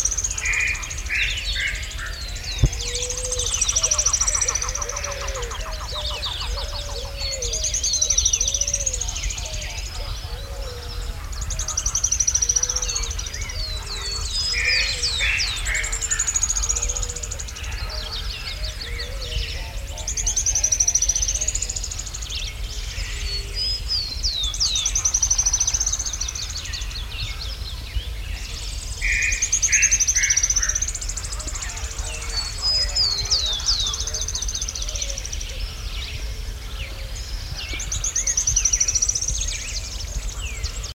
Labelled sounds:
Stripe-crowned Spinetail (Cranioleuca pyrrhophia)
- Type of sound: song